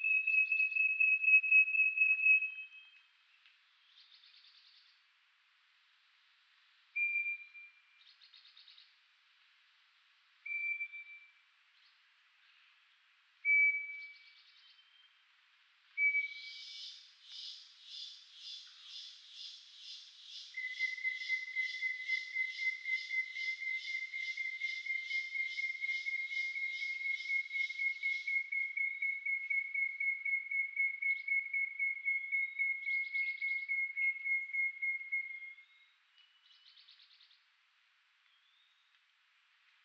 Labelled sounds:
Southern Nightingale-Wren (Microcerculus marginatus)
- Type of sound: song